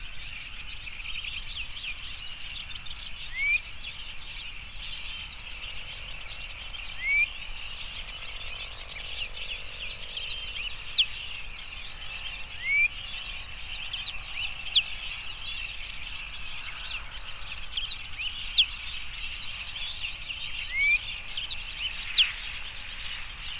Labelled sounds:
Black-and-white Monjita (Heteroxolmis dominicana)
- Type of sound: call
- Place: Aparados da Serra, Rio Grande do Sul, Brazil
- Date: 2005-08-04 06:30
- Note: ID certainty 100%. (Archiv. tape 380 side A track 1 seq. A)